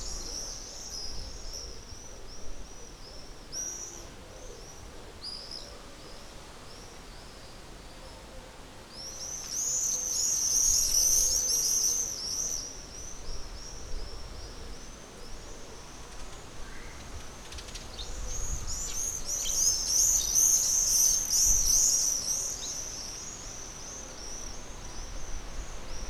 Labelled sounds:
Common Swift (Apus apus)
- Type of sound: flight call